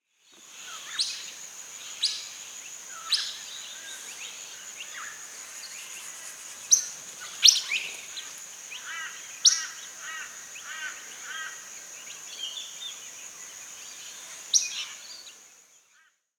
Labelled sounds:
Golden-shouldered Parrot (Psephotellus chrysopterygius)
- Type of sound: call
- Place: Artemis Station, Queensland, Australia
- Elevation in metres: 110
- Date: 2018-08-27 16:30